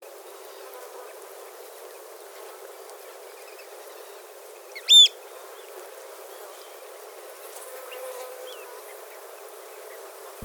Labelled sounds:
Eurasian Oystercatcher (Haematopus ostralegus)
- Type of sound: call
- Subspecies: longipes
- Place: Novocheboksarsk, gorod Novocheboksarsk, Chuvash Republic, Russian Federation
- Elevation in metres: 60
- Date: 2014-07-13 10:30